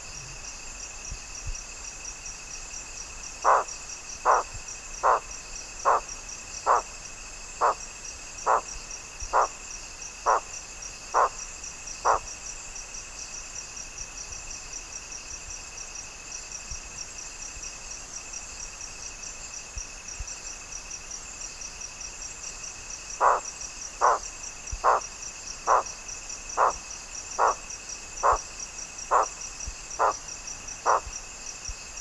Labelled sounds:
Moluccan Scops Owl (Otus magicus)
- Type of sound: call